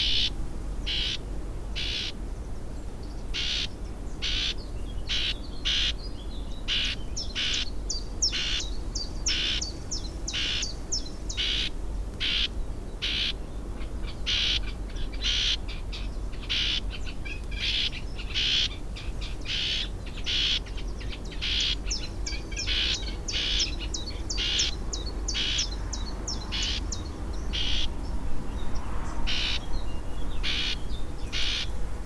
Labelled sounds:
Common Whitethroat (Curruca communis)
- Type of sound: alarm call